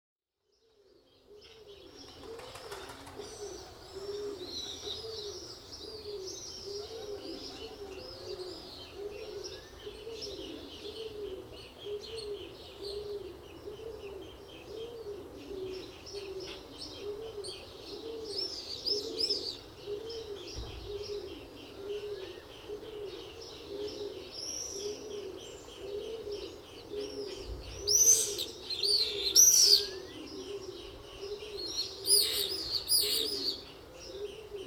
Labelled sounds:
Pallid Swift (Apus pallidus)
- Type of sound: ? adult, call, duet
- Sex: female, male
- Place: Spain
- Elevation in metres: 130
- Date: 2021-05-10